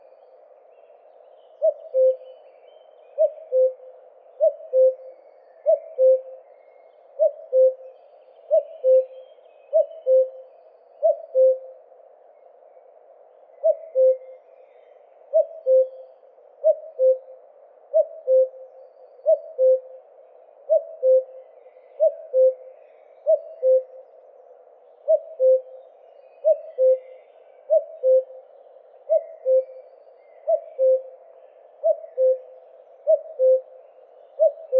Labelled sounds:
Common Cuckoo (Cuculus canorus)
- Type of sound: song
- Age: adult
- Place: Fontaine-le-Comte, Vienne, Nouvelle-Aquitaine, France
- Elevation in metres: 140
- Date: 2020-04-15 18:45
- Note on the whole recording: Recorder: Zoom F1 + SGH-6 mic